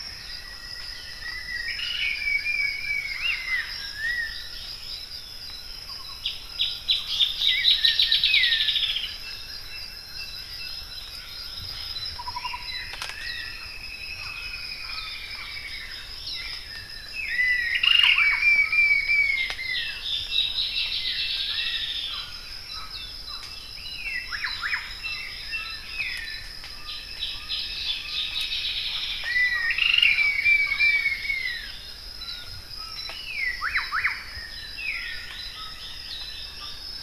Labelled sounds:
Slate-colored Grosbeak (Saltator grossus)
- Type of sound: song
- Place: Rio Cristalino Jungle Lodge, Mato Grosso, Brazil
- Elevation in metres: 200
- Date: 2005-07-22 06:45
- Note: ID certainty 100%. (Archiv. tape 372 side B track 34 seq. B)